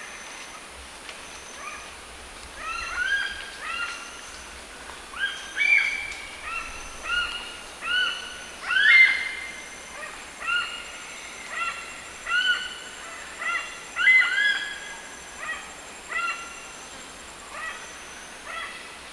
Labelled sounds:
Tickell's Brown Hornbill (Anorrhinus tickelli)
- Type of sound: call